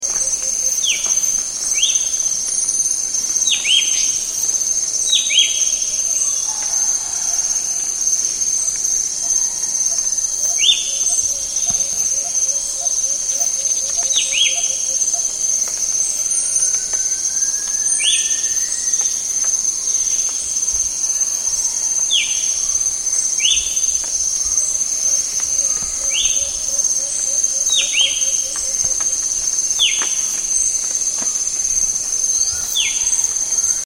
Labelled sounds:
Philippine Leafbird (Chloropsis flavipennis)
- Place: PICOP, Bislig, Mindanao, Philippines
- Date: 2009-05-07 11:00